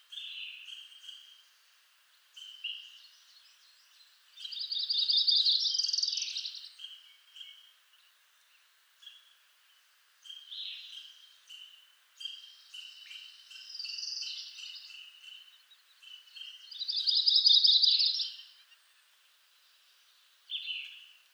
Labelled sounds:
Swainson's Thrush (Catharus ustulatus)
- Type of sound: call